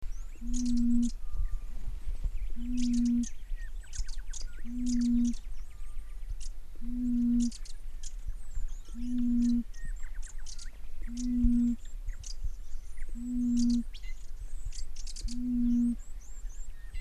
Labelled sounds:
Common Bronzewing (Phaps chalcoptera)
- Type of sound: song
- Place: Nallan Station, Australia
- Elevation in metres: 450
- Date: 2009-10-19